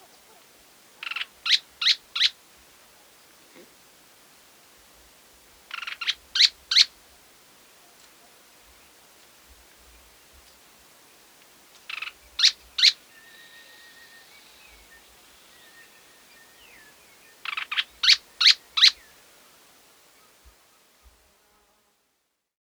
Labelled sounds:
Russet-bellied Spinetail (Synallaxis zimmeri)
- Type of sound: song